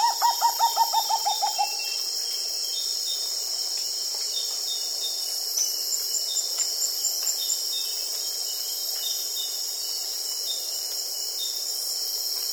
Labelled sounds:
Rufous Potoo (Nyctibius bracteatus)
- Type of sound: song